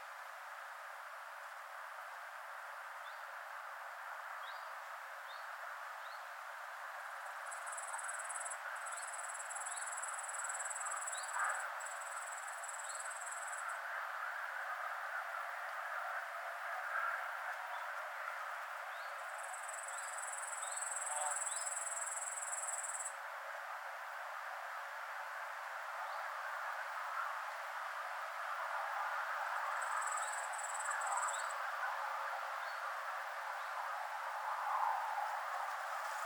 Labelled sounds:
Common Chiffchaff (Phylloscopus collybita)
- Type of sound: call